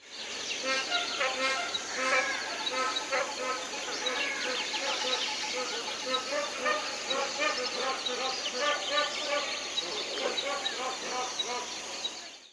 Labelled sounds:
Magpie Goose (Anseranas semipalmata)
- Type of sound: call
- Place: Kakadu National Park (near Kakadu), Northern Territory, Australia
- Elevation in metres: 10
- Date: 2012-08-15 06:30